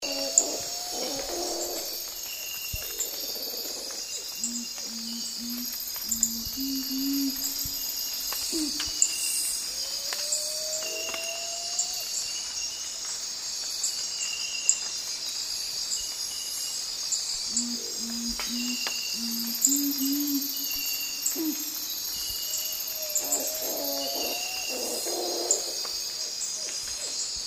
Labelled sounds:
Nocturnal Curassow (Nothocrax urumutum)
- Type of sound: call, song
- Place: Explornapo Lodge, Napo River, Loreto, Peru
- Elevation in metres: 120
- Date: 2012-10-02 03:00